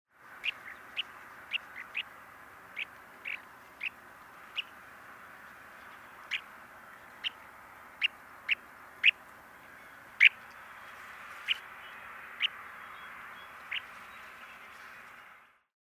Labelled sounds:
Snowy Plover (Charadrius nivosus)
- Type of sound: flight call
- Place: Poe Road, Salton Sea, Imperial County, California, United States
- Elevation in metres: -70
- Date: 2015-04-28 11:00